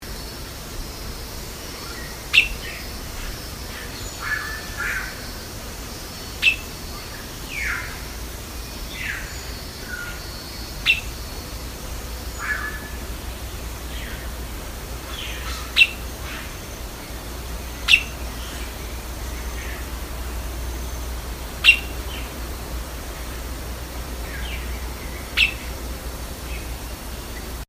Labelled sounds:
White-shouldered Fire-eye (Pyriglena leucoptera)
- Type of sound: call
- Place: Parque Provincial Cruce Caballero, San Pedro, Misiones, Argentina
- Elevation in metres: 650
- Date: 2016-11-29 14:30